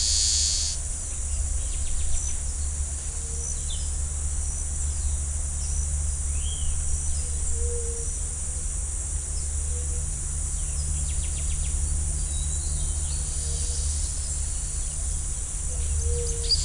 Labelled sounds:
Red-breasted Blackbird (Leistes militaris)
- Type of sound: song